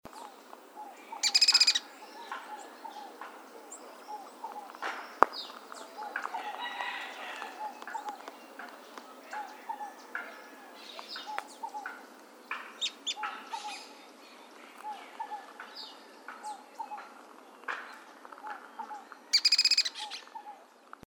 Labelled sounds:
Mouse-colored Tyrannulet (Phaeomyias murina)
- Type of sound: call
- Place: Agua Blanca, about 10 km NE, Portuguesa, Venezuela
- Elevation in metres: 220
- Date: 2008-01-24 09:00
- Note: Natural call of single bird perched about 3m up in tree along road through second growth and pasture